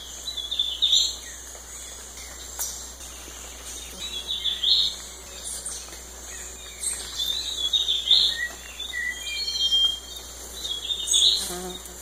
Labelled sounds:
Dusky-capped Greenlet (Pachysylvia hypoxantha)
- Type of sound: song
- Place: Cristalino Jungle Lodge, MT, Brazil
- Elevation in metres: 260
- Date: 2017-11-03 08:00